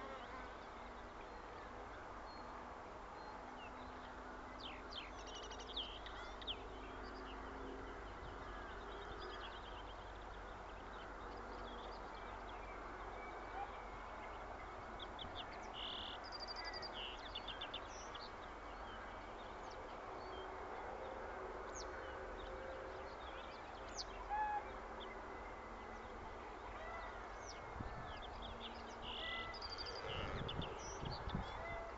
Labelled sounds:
Common Linnet (Linaria cannabina)
- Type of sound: song